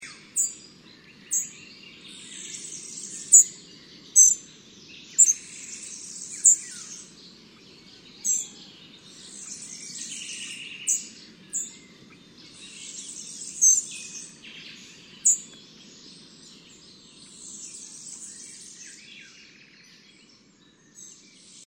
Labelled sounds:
Spotted Flycatcher (Muscicapa striata)
- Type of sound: call
- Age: adult
- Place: Abrera, El Baix Llobregat, Catalunya, Spain
- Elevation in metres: 100
- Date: 2022-05-14 08:30